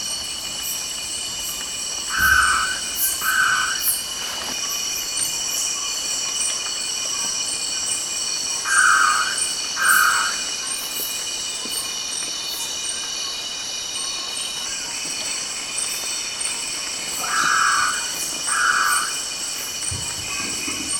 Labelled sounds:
Sunda Frogmouth (Batrachostomus cornutus)
- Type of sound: call
- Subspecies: cornutus
- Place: Sabah; Danum Valley Conservation Area, Malaysia
- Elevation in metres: 550
- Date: 2018-02-24 21:00